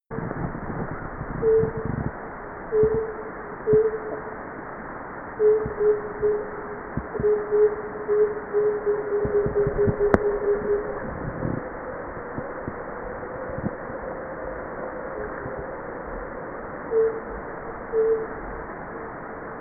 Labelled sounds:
Tambourine Dove (Turtur tympanistria)
- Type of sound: song
- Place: Nyamigado camp (and day trips from here), Mafwemiro forest, Mpwapwa, Dodoma Region, Tanzania
- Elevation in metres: 2008
- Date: 2019-06-15 10:05